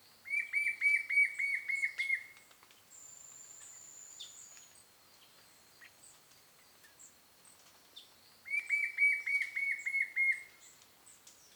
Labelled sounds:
White-shouldered Fire-eye (Pyriglena leucoptera)